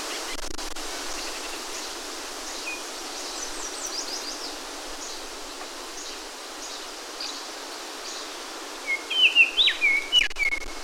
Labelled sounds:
Baltimore Oriole (Icterus galbula)
- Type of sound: jumbled song and calls